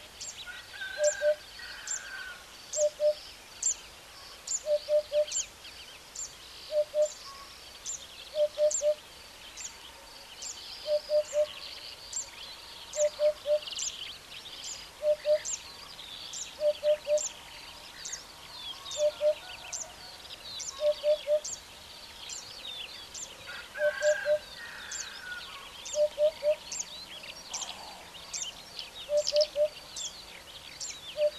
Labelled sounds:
Eurasian Hoopoe (Upupa epops)
- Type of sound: song